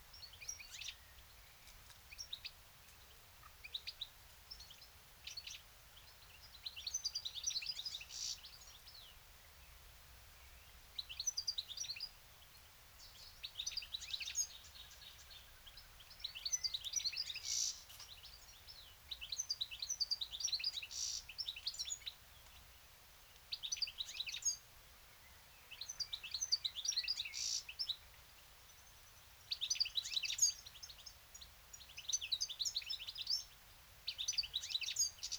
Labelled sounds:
European Goldfinch (Carduelis carduelis)
- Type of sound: song